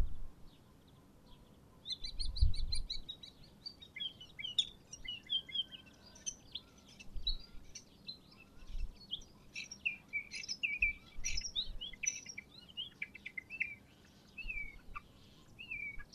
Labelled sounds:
Common Starling (Sturnus vulgaris)
- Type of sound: song